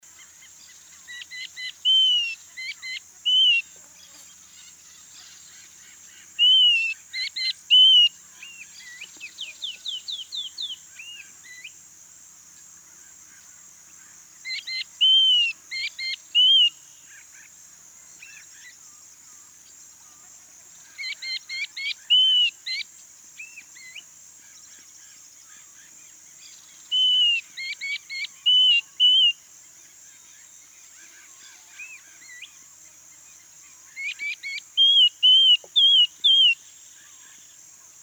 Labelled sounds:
Masked Gnatcatcher (Polioptila dumicola)
- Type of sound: song
- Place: Barreira do Campo, PA, Brazil
- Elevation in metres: 170
- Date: 2002-01-27 07:49
- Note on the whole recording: cerrado - pair in small tree - male sings in foreground in first part of cut, female in foreground in second part